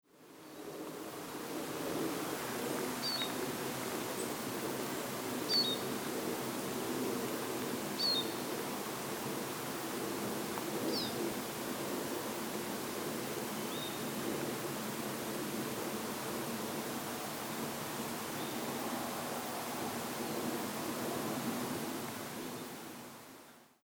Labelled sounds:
Eurasian Siskin (Spinus spinus)
- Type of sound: flight call
- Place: Naturpark Stromberg-Heuchelberg, Baden-Württemberg, Germany
- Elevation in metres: 400
- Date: 2015-11-05
- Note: Low flight over treetops, mixed forest. Late afternoon